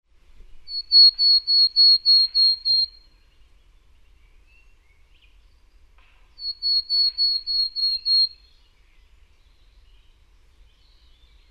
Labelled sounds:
Willow Tit (Poecile montanus)
- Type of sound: song
- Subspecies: salicarius
- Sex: male
- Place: Warszawa, Warszawa, mazowieckie, Poland
- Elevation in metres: 80
- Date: 2018-04-20 14:30